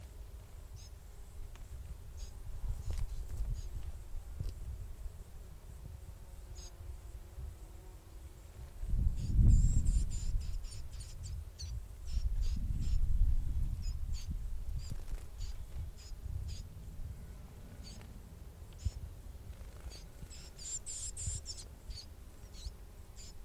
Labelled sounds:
Lesser Whitethroat (Curruca curruca)
- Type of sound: call
- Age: nestling
- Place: Malga S.Giorgio Bosco Chies. Verona, Italy
- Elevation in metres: 1800
- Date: 2010-08-18 10:00